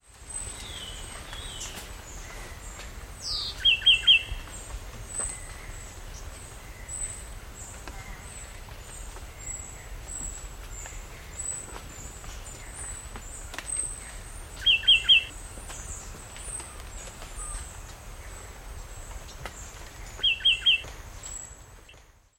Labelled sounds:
White-breasted Wood Wren (Henicorhina leucosticta)
- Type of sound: song
- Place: Rio Grande forest reserve, Bolívar, Venezuela
- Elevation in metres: 160
- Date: 2015-02-06 00:00